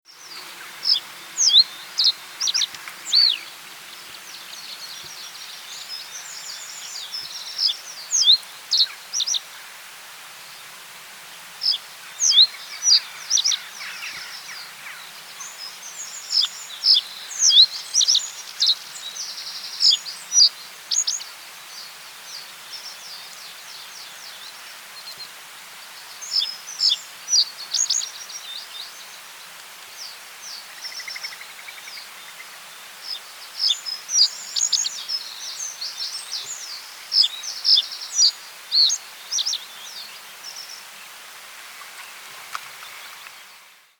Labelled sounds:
Common Reed Bunting (Emberiza schoeniclus)
- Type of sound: song
- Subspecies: schoeniclus
- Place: Dune reserve near Castricum, Noord-Holland, Netherlands
- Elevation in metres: 0
- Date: 2002-05-31 07:00